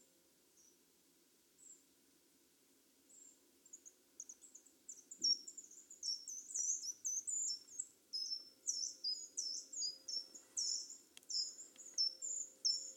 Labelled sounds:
Short-toed Treecreeper (Certhia brachydactyla)